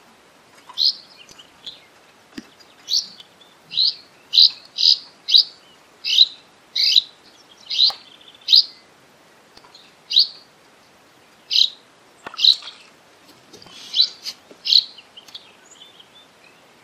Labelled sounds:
White-winged Swallow (Tachycineta albiventer)
- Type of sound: call
- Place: Santa Rita do Novo Destino, Goiás, Chácara Jayrson, Brazil
- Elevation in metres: 500
- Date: 2021-09-08 8:16